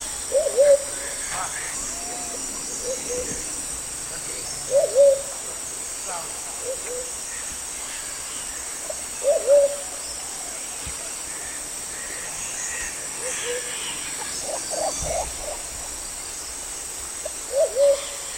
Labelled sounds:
White-faced Cuckoo-Dove (Turacoena manadensis)
- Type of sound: call
- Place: Bogani Nani Wartabone National Park, Sulawesi, Indonesia
- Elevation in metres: 360
- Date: 2013-09-23 15:30
- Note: Settled in the canopy after watching it fly across a gap